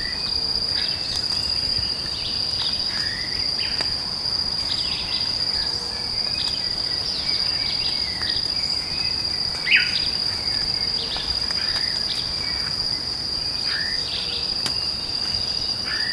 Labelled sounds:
Blue Manakin (Chiroxiphia caudata)
- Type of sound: song